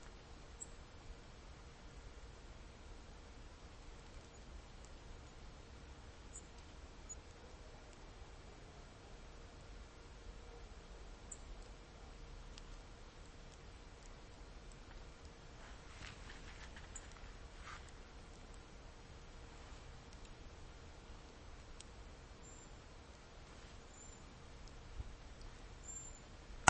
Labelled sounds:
Song Thrush (Turdus philomelos)
- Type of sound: call
- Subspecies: philomelos
- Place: Gmina Kęty (near Kęty), Powiat oświęcimski, Małopolskie, Poland
- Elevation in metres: 280
- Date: 2021-03-21 13:13